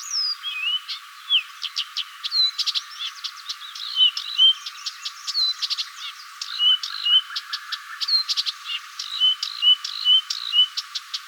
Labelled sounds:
Blyth's Reed Warbler (Acrocephalus dumetorum)
- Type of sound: song